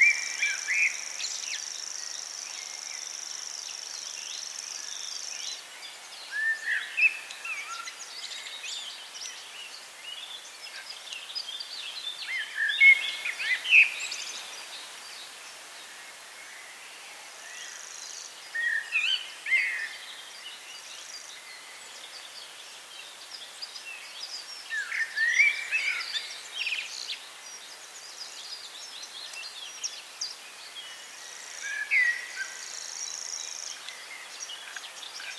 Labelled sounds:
Common Blackbird (Turdus merula)
- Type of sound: song